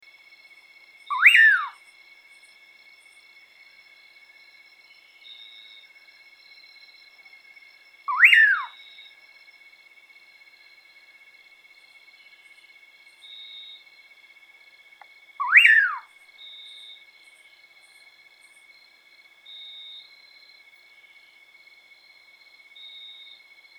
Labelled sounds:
Pauraque (Nyctidromus albicollis)
- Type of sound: song
- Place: San Gerardo Biological Station, Guanacaste, Costa Rica
- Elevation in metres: 1200
- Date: 2019-02-07